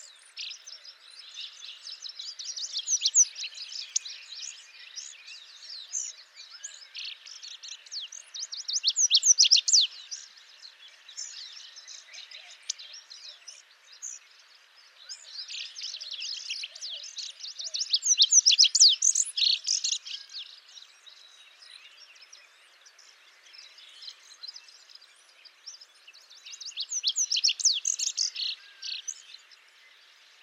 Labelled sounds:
Lazuli Bunting (Passerina amoena)